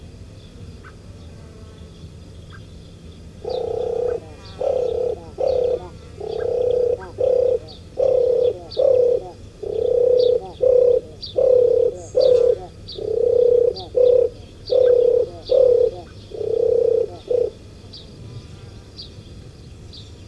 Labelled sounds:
European Turtle Dove (Streptopelia turtur)
- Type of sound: call
- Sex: male
- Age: adult
- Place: Formentera (near Platja de Migjorn), Illes Balears, Illes Balears, Spain
- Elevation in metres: 10
- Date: 2021-07-20 09:16